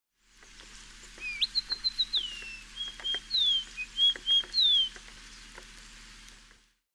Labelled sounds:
Chestnut-breasted Nigrita (Nigrita bicolor)
- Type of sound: song
- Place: Ankasa NR, Ghana
- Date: 2022-03-26 12:00